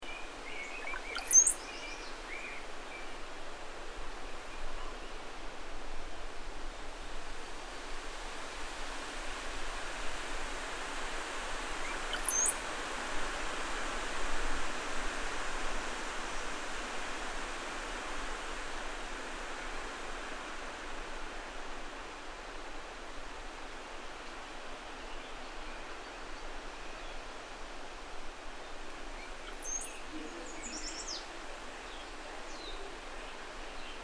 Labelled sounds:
Brown-headed Cowbird (Molothrus ater)
- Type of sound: song
- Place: 3 km south of Fishing Lake, SK, Canada
- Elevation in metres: 3
- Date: 2013-06-16 15:47
- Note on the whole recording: male Recorded on a Marantz PMD661 recorder using a Sennheiser ME66 microphone